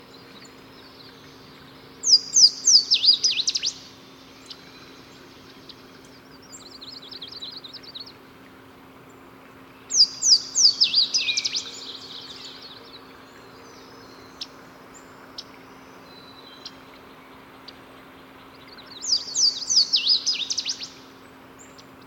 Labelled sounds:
Louisiana Waterthrush (Parkesia motacilla)
- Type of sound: song
- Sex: male
- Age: adult
- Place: Cow Path Lane, Hollis, Hillsborough County, New Hampshire, United States
- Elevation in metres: 90
- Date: 2021-05-03 06:00